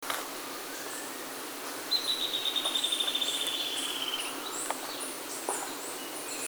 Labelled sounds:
Inambari Woodcreeper (Lepidocolaptes fatimalimae)
- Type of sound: song
- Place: Purus River, Boca do Acre, State of Amazonas, Brazil
- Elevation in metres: 150
- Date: 2016-05-24 06:00
- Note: FCF01707 - Fonoteca Casa da Floresta